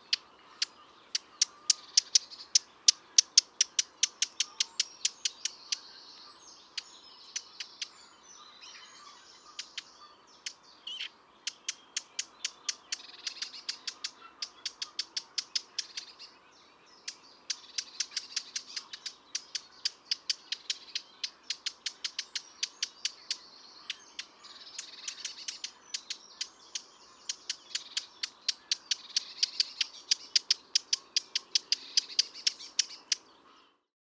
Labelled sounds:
Eurasian Blackcap (Sylvia atricapilla)
- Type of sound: call